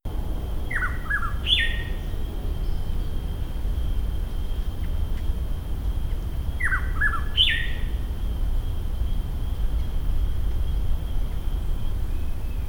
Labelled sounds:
Rosy Thrush-tanager (Rhodinocichla rosea)
- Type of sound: song
- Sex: male
- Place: Parque Metropolitano, Panama City, Panama
- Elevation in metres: 100
- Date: 2017-04-17 10:03
- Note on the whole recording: The thrush-tanager sang twice (0:00, 0:06), then was quiet for more than 1 minute. I played the first two songs from XC15702, and within 10 seconds he began again (starting at 0:15). I deleted the minute when the bird was not singing and when I played the recording